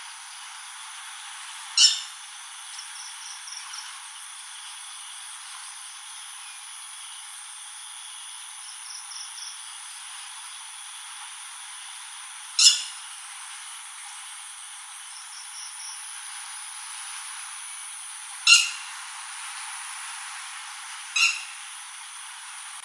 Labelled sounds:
Red-wattled Lapwing (Vanellus indicus)
- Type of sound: call